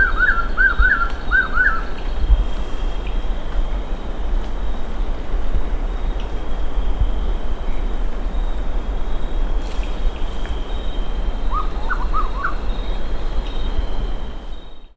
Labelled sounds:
Lyre-tailed Nightjar (Uropsalis lyra)
- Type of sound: song